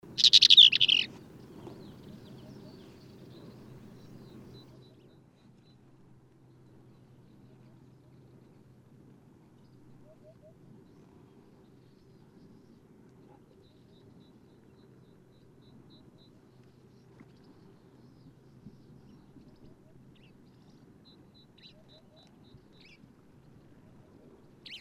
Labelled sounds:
Western Black-eared Wheatear (Oenanthe hispanica)
- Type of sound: song
- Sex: male
- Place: Bellaguarda, Les Solanes, Les Garrigues, Catalunya, Spain
- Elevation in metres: 650
- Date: 2017-04-16 09:30